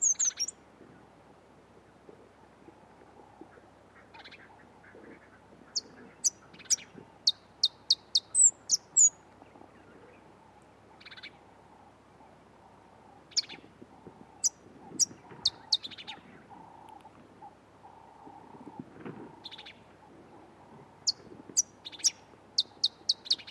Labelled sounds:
Marico Sunbird (Cinnyris mariquensis)
- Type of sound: song